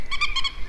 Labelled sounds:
Common Moorhen (Gallinula chloropus)
- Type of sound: alarm call
- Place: Brandenburg (near Gartz (Oder)), Gryfino County, Brandenburg, Germany
- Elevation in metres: 0
- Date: 2017-05-06 20:30